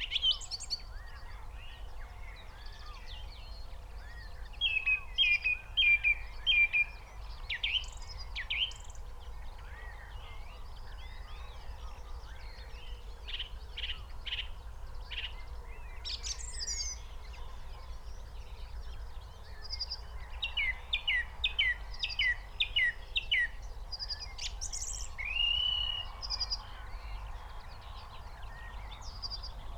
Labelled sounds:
Song Thrush (Turdus philomelos)
- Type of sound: song